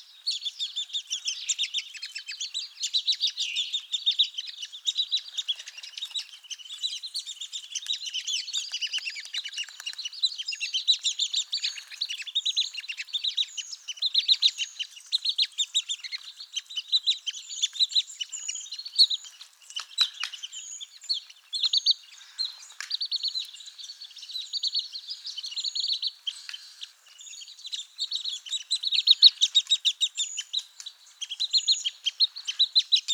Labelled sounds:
Pygmy Nuthatch (Sitta pygmaea)
- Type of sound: call